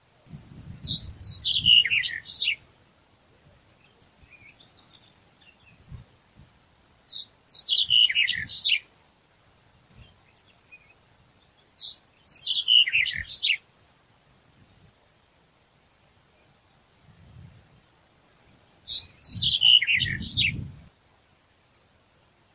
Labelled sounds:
Black-headed Bunting (Emberiza melanocephala)
- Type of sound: song